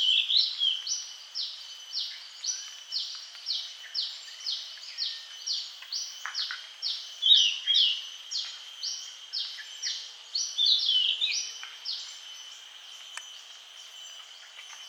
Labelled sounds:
Yellow-rumped Flycatcher (Ficedula zanthopygia)
- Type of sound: song